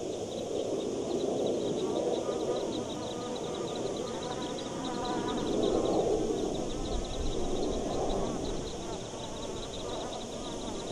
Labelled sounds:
Red Crossbill (Loxia curvirostra)